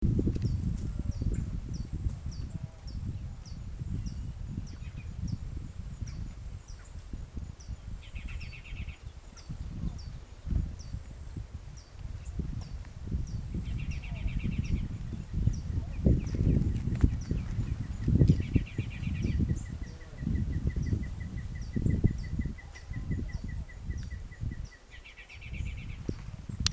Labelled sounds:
Jamaican Euphonia (Euphonia jamaica)
- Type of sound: call
- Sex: male
- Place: Green Castle Estate, Robins Bay, Saint Mary Parish, Jamaica
- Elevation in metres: 70
- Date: 2015-01-16 10:30